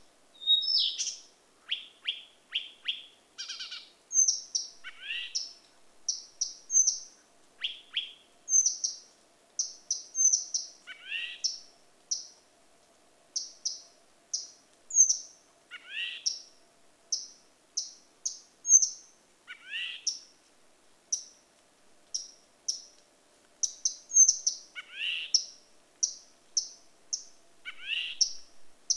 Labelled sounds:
Blyth's Reed Warbler (Acrocephalus dumetorum)